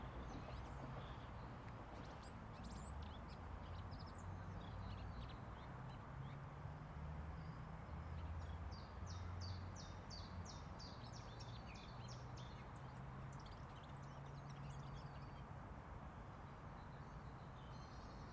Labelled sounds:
Common Chiffchaff (Phylloscopus collybita)
- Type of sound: song
- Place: Great Britain (near London), Greater London, England, United Kingdom
- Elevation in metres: 20
- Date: 2019-04-06 14:30